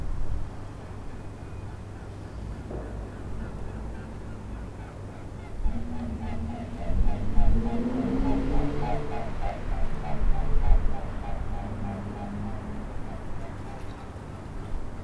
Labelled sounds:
Mute Swan (Cygnus olor)
- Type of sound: wingbeats
- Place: Amersfoort, Amersfoort, Utrecht, Netherlands
- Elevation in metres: 10
- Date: 2018-11-21 20:25